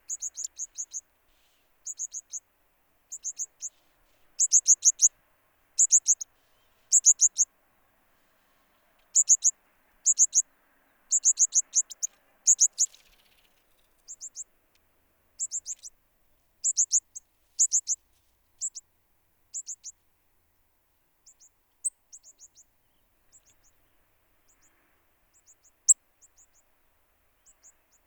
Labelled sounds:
Yellow-bridled Finch (Melanodera xanthogramma)
- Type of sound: call